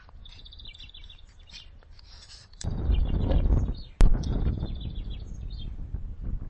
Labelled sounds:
Common Chaffinch (Fringilla coelebs)
- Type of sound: song
- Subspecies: coelebs
- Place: Gmina Kęty (near Kęty), Powiat oświęcimski, Małopolskie, Poland
- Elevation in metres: 280
- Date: 2021-05-04 11:50